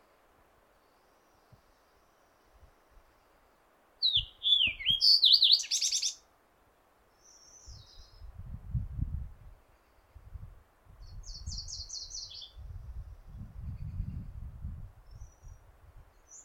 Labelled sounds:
Slate-colored Fox Sparrow (Passerella schistacea)
- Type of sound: song
- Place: Jasper Mtn Rd, Walla Walla County, Washington, United States
- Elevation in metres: 1000
- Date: 2016-05-23 07:30